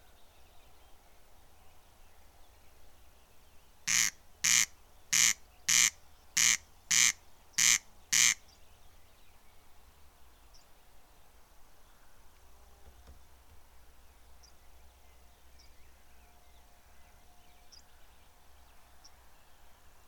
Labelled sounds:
Corn Crake (Crex crex)
- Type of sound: song